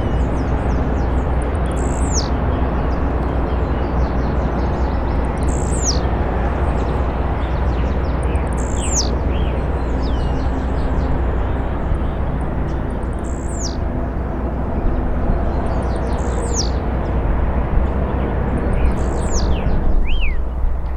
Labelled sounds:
Blue-black Grassquit (Volatinia jacarina)
- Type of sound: song